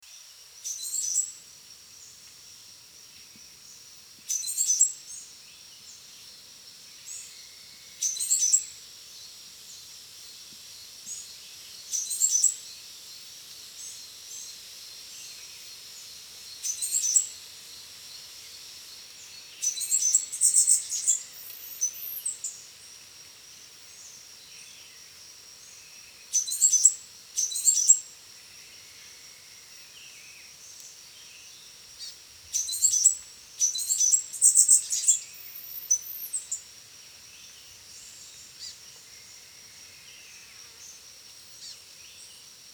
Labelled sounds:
Sooty Grassquit (Asemospiza fuliginosa)
- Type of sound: song
- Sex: male
- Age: adult
- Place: Uruçuca, Bahia, Brazil
- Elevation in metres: 90
- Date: 2021-01-23 07:30